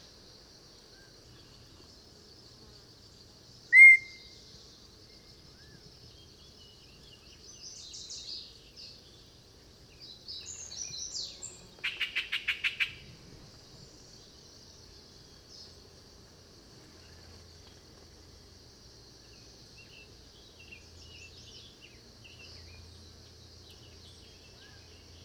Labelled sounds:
Yellow-breasted Chat (Icteria virens)